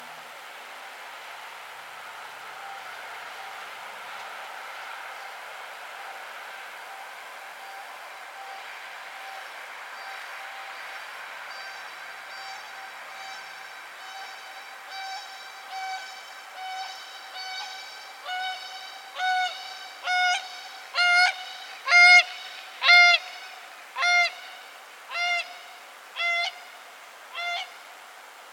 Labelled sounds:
Whooper Swan (Cygnus cygnus)
- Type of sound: flight call, nocturnal flight call
- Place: Bekemaheerd, Groningen, Groningen, Netherlands
- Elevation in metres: 0
- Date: 2023-03-18 22:00